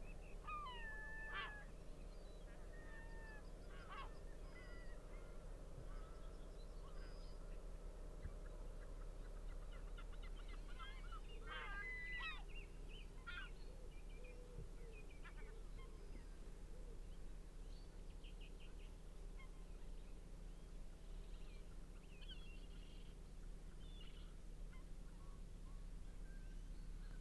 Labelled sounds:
European Herring Gull (Larus argentatus)